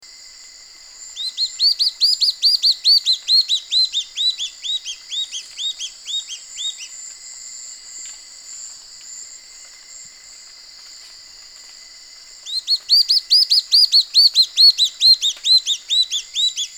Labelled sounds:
Spot-backed Antbird (Hylophylax naevius)
- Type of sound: song
- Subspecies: naevius
- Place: Mitu, Vaupes, Colombia
- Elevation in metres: 190
- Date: 2011-06-11 11:00